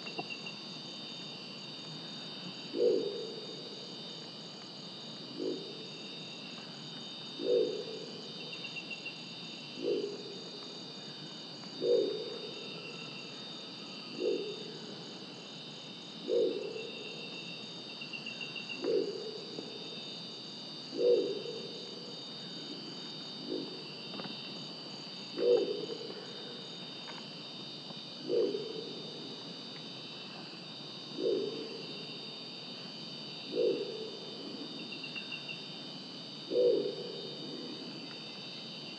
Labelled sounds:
Crested Owl (Lophostrix cristata)
- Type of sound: song